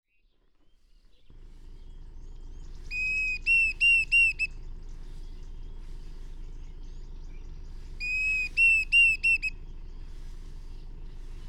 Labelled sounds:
Diederik Cuckoo (Chrysococcyx caprius)
- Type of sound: song
- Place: Kruger National Park, Lowveld, Limpopo, South Africa
- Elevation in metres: 300
- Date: 2006-02-24 12:00